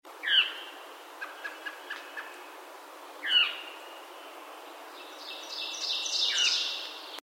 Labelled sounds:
Veery (Catharus fuscescens)
- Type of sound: call
- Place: Mount Holly, NJ, United States
- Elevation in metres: 20
- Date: 2008-05-29